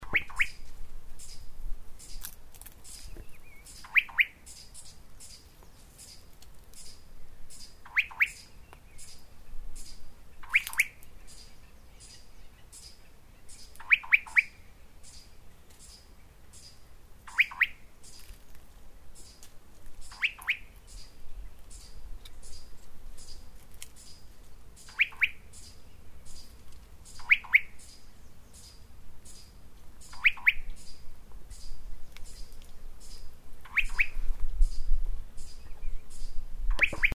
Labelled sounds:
Whiskered Wren (Pheugopedius mystacalis)
- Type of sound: call
- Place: Bojacá, Cundinamarca, Colombia
- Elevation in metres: 2300
- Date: 2016-01-15 12:40
- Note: Matorral